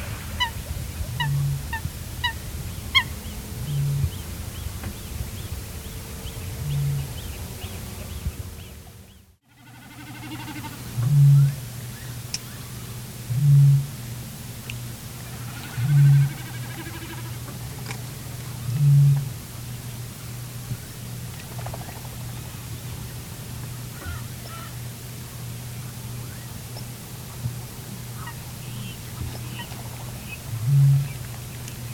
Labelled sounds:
Eurasian Bittern (Botaurus stellaris)
- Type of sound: song